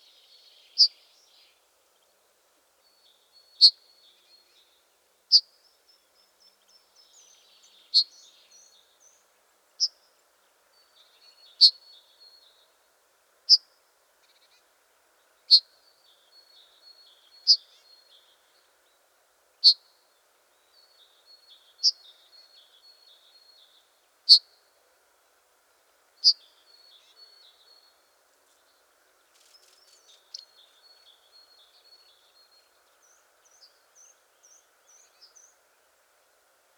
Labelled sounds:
Yellowhammer (Emberiza citrinella)
- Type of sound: call